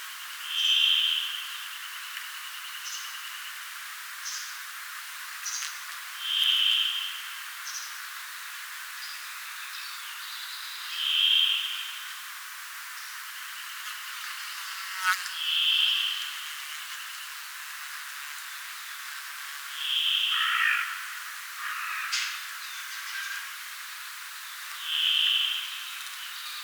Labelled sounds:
Brambling (Fringilla montifringilla)
- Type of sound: call